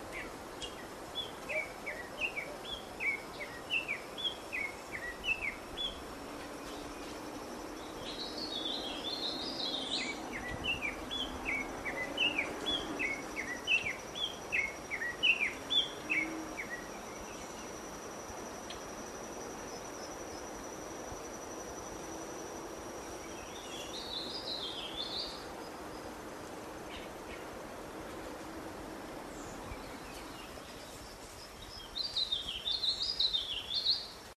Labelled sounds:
Yellow-tailed Oriole (Icterus mesomelas)
- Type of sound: call, song
- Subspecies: taczanowskii
- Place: El Airo, Espindola, Loja, Ecuador
- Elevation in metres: 1800
- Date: 2013-01-10 15:00